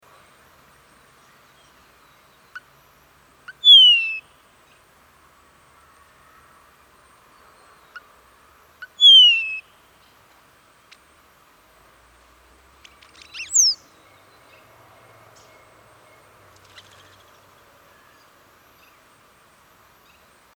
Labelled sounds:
Common Starling (Sturnus vulgaris)
- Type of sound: call
- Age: adult
- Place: Eugenana, Devonport City Council, Tasmania, Australia
- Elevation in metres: 30
- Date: 2020-06-11 09:00